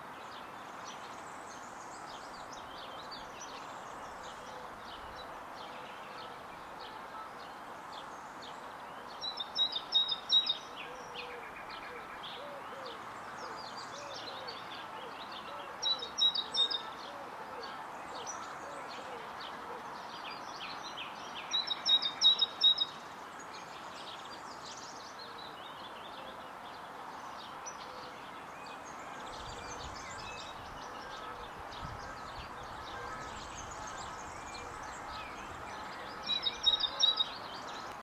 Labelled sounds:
Great Tit (Parus major)